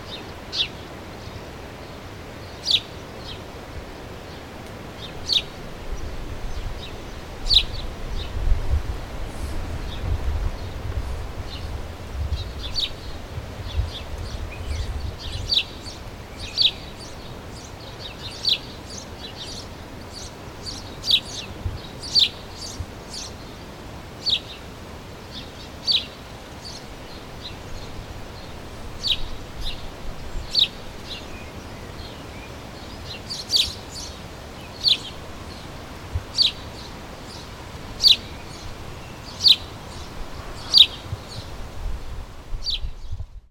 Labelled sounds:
Italian Sparrow (Passer italiae)
- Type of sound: call